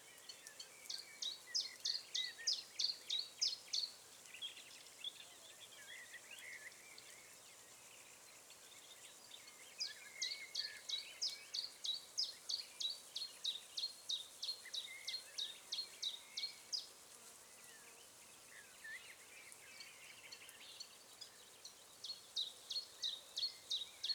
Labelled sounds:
Common Chiffchaff (Phylloscopus collybita)
- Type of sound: song